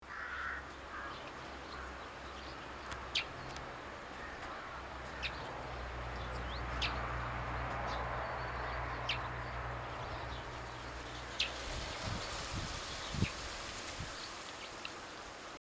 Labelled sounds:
Eurasian Tree Sparrow (Passer montanus)
- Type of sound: call
- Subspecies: montanus
- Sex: male
- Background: Rook (Corvus frugilegus)
- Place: Toky, Pidvolochys'kyi district, Ternopil's'ka oblast, Ukraine
- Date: 2017-10-14 10:20